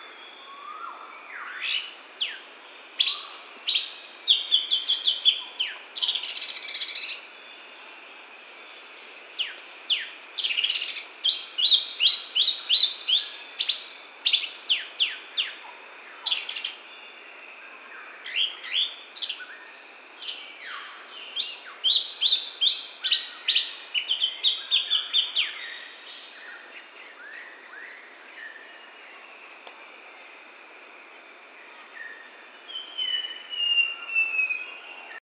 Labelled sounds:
Moustached Babbler (Malacopteron magnirostre)
- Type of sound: song